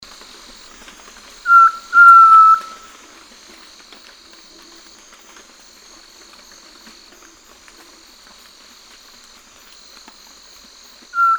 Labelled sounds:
Ochre-striped Antpitta (Grallaria dignissima)
- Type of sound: song
- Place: Yasuní Research Station, Parque Nacional Yasuní, Orellana, Ecuador
- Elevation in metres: 280
- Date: 2011-01-10 7:30